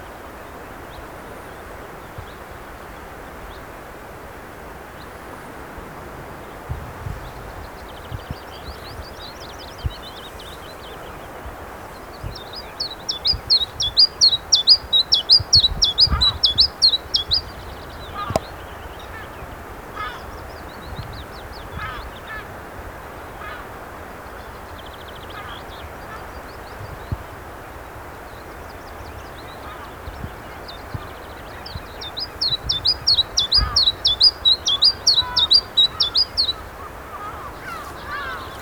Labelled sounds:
Common Chiffchaff (Phylloscopus collybita)
- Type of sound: song